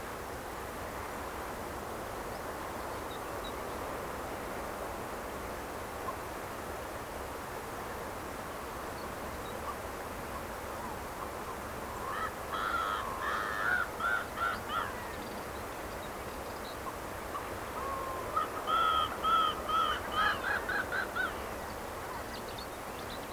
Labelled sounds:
Slender-billed Gull (Chroicocephalus genei)